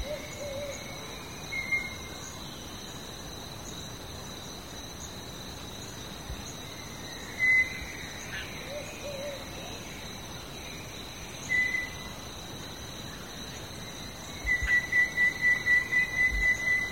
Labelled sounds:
Southern Nightingale-Wren (Microcerculus marginatus)
- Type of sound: Two songs